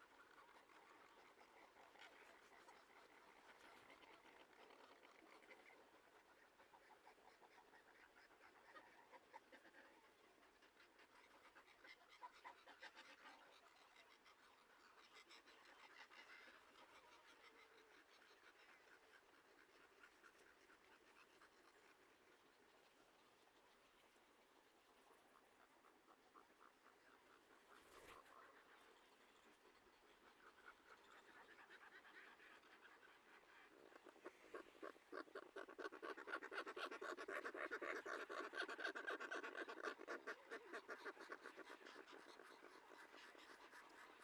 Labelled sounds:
Antarctic Petrel (Thalassoica antarctica)